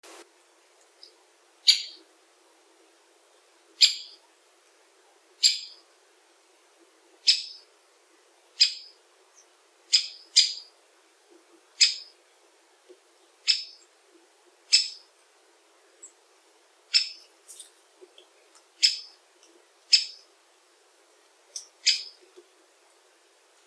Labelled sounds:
Great Spotted Woodpecker (Dendrocopos major)
- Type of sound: alarm call
- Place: Augsburg, Siebenbrunn-Süd north, Germany
- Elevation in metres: 500
- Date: 2017-10-15 14:30